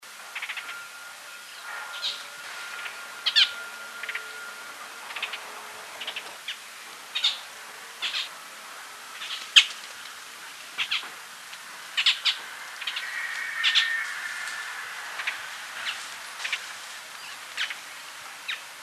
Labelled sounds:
Austral Blackbird (Curaeus curaeus)
- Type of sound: call
- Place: Piedra Azul Alto, Puerto Montt, Llanquihue, Los Lagos, Chile
- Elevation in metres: 100
- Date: 2020-02-24 12:00